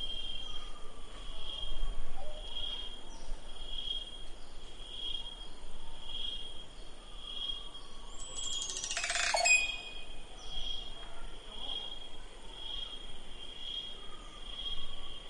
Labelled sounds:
Olive Oropendola (Psarocolius bifasciatus)
- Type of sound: song